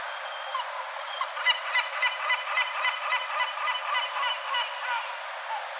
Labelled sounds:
Yellow-legged Gull (Larus michahellis)
- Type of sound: alarm call, call, long call
- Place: Genova, Città Metropolitana di Genova, Liguria, Italy
- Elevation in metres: 10
- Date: 2020-11-11 07:34